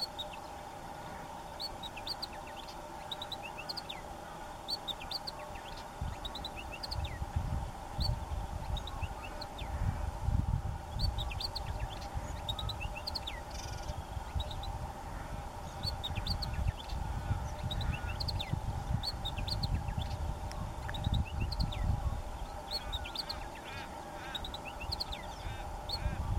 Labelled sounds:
Striated Fieldwren (Calamanthus fuliginosus)
- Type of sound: song